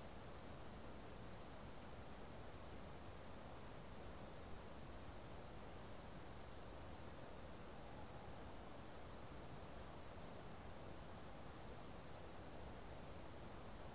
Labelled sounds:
Tawny Owl (Strix aluco)
- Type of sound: song